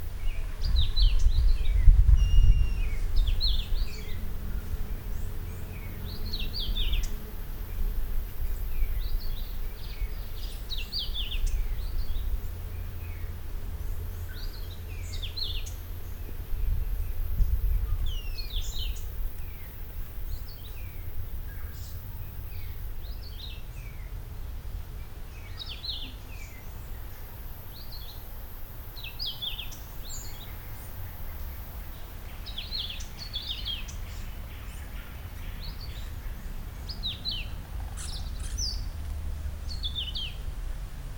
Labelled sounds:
Golden-fronted Greenlet (Pachysylvia aurantiifrons)
- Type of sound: song